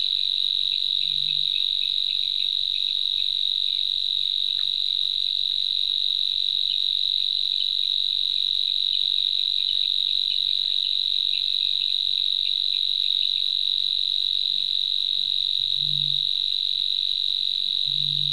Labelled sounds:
Savi's Warbler (Locustella luscinioides)
- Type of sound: song